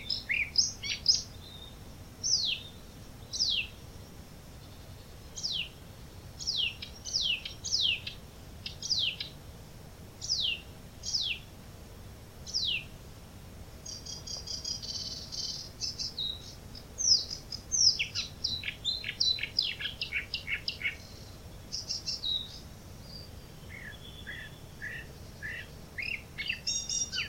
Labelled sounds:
Marsh Warbler (Acrocephalus palustris)
- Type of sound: song